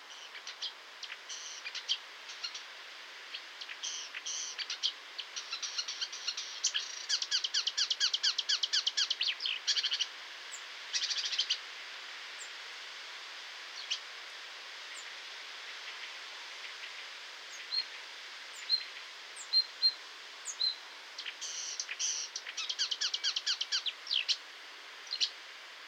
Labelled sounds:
Marsh Warbler (Acrocephalus palustris)
- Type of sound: imitation